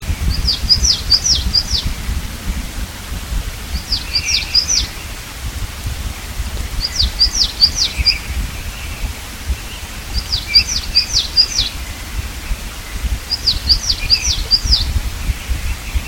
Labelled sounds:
Marsh Tit (Poecile palustris)
- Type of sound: song
- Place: Borovata gora, Strelcha, Pazardzhik Province, Bulgaria
- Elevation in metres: 480
- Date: 2015-03-04 17:42